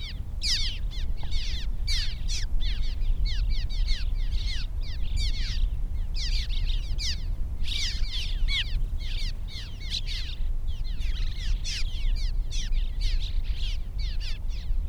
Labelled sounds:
American Cliff Swallow (Petrochelidon pyrrhonota)